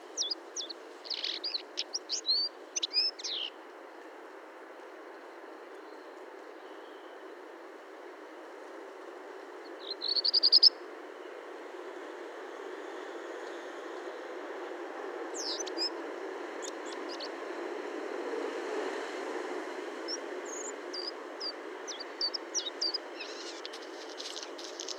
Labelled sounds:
Black Redstart (Phoenicurus ochruros)